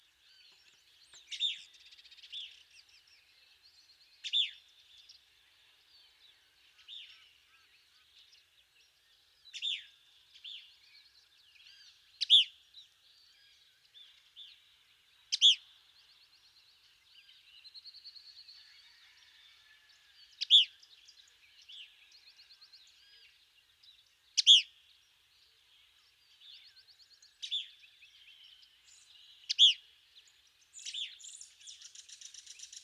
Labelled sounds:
Cassin's Kingbird (Tyrannus vociferans)
- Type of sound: call
- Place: San Pablo Etla, San Pablo Etla, Oaxaca, Mexico
- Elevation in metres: 1700
- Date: 2021-04-13 07:00